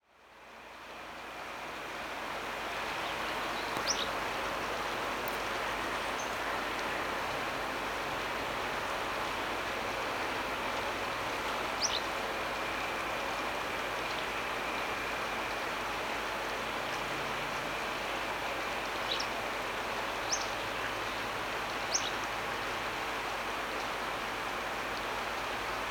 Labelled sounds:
Hammond's Flycatcher (Empidonax hammondii)
- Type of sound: song
- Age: adult
- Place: Lion Gulch Tr, Larimer Cty, Colorado, United States
- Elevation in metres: 2200
- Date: 2020-06-02 10:44
- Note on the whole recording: natural vocalization from a second bird from Ponderosa Pine hillside